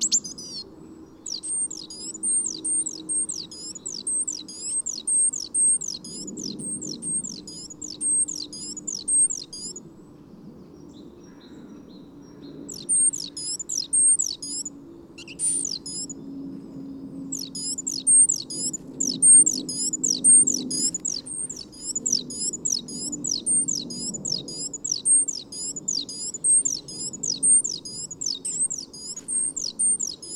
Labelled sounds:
Great Tit (Parus major)